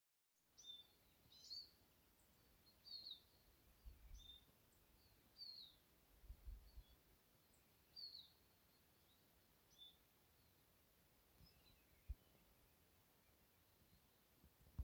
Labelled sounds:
Eurasian Siskin (Spinus spinus)
- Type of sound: call, flight call
- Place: Casali del Manco, Province of Cosenza, Calabria, Italy
- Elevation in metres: 1400
- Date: 2021-03-01 16:53